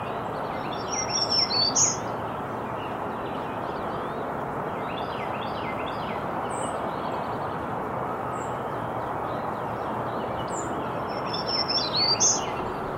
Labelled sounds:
Black-throated Green Warbler (Setophaga virens)
- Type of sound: song
- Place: Sharp's Ridge Memorial Park, Knoxville, Tennessee, United States
- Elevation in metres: 400
- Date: 2014-04-17 08:00